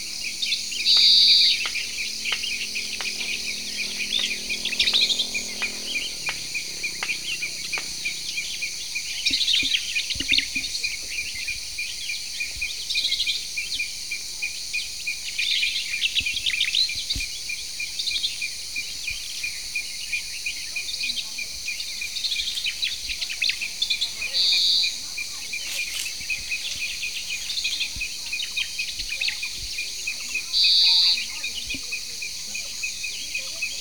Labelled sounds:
Black-headed Greenfinch (Chloris ambigua)